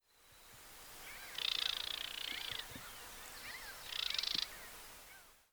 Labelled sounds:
Sedge Warbler (Acrocephalus schoenobaenus)
- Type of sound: call
- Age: adult
- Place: Braakman, Zeeland, Netherlands
- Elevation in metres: 0
- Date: 2022-05-04 13:00